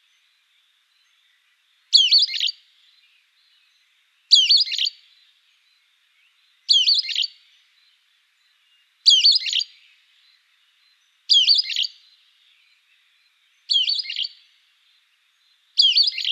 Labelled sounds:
Sulphur-bellied Flycatcher (Myiodynastes luteiventris)
- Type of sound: dawn song